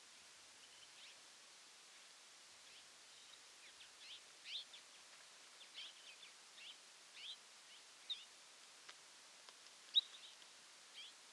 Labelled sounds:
Twite (Linaria flavirostris)